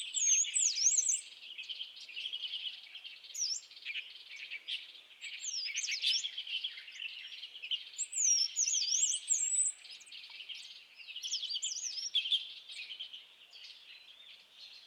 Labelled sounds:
Yellow-browed Warbler (Phylloscopus inornatus)